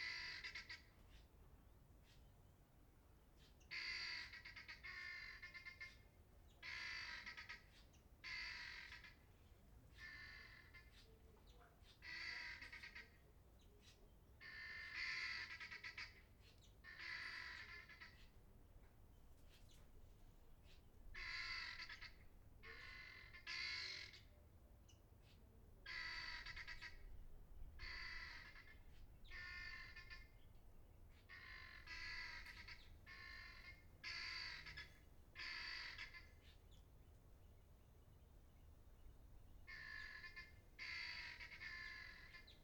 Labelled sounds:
Helmeted Guineafowl (Numida meleagris)
- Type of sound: alarm call